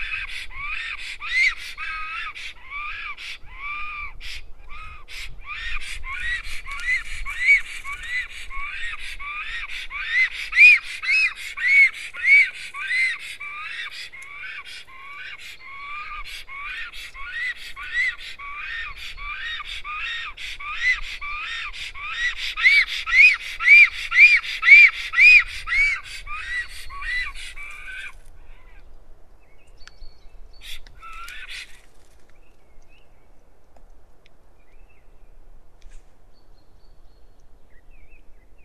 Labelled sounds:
Black Stork (Ciconia nigra)